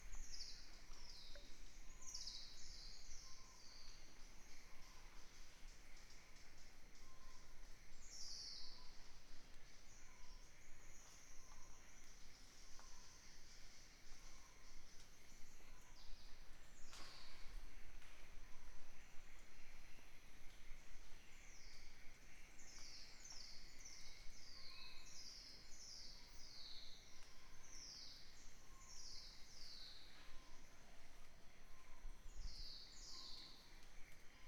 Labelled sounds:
Blue-throated Brown Sunbird (Cyanomitra cyanolaema)
- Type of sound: song
- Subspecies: octaviae
- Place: Kamuzuku, Kasyoha-Kitomi Forest Reserve, Bushenyi, Western Region, Uganda
- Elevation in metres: 1300
- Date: 2013-04-04 8:30